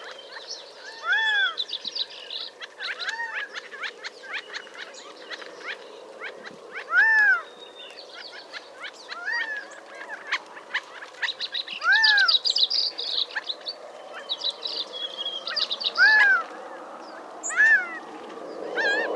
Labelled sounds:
Gambel's Quail (Callipepla gambelii)